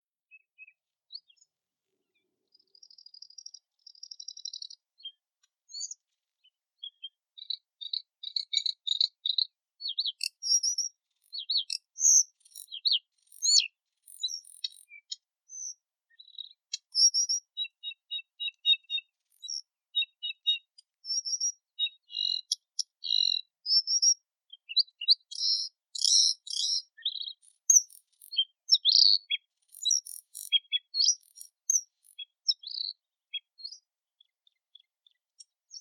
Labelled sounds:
Bluethroat (Luscinia svecica)
- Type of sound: song
- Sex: male
- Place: Pulsujärvi, Kiruna Municipality, Norrbottens län, Sweden
- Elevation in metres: 480
- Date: 2021-05-31 19:30